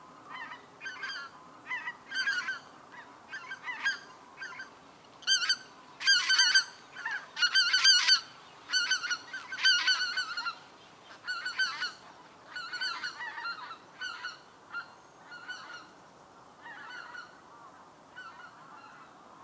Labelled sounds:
Greater White-fronted Goose (Anser albifrons)
- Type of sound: flight call
- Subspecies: albifrons
- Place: Natuurontwikkelingsgebied Willeskop, Oudewater, Utrecht, Netherlands
- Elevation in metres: 0
- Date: 2019-10-20 09:30